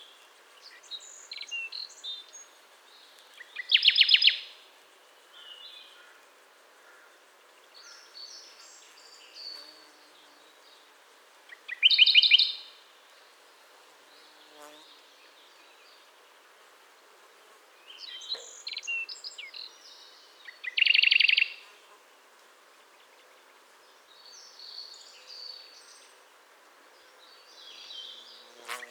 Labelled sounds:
Radde's Warbler (Phylloscopus schwarzi)
- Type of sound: song